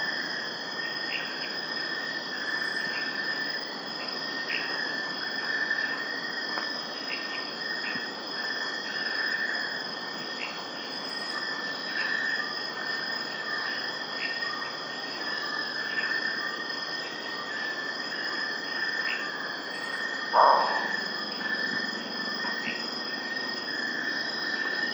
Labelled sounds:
Philippine Frogmouth (Batrachostomus septimus)
- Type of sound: call